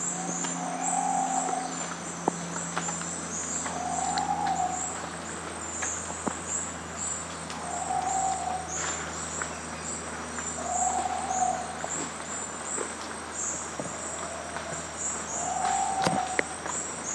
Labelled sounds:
Short-billed Pigeon (Patagioenas nigrirostris)
- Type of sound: call
- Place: Pipeline Road (Camino del Oleoducto), after entrance gate; Colon Province, Panama
- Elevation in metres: 70
- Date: 2012-08-08 09:30